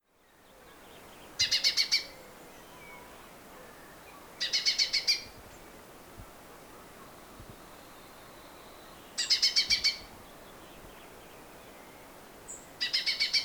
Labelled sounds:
Common Chaffinch (Fringilla coelebs)
- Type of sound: call
- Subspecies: moreletti
- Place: Azores, Portugal
- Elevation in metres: 650
- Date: 2015-07-04 20:30